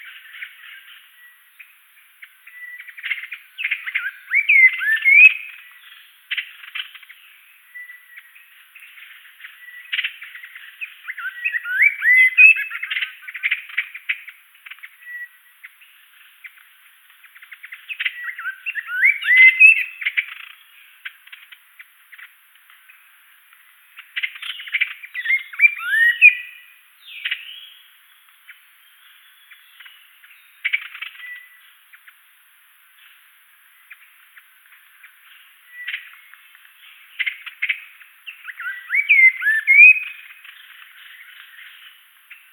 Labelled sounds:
Tanzanian Illadopsis (Illadopsis distans)
- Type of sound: song